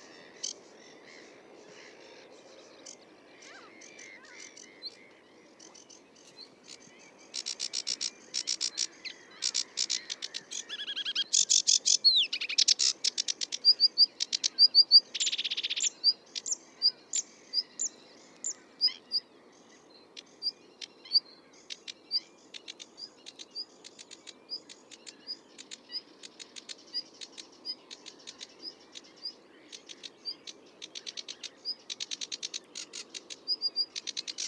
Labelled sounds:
Sedge Warbler (Acrocephalus schoenobaenus)
- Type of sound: song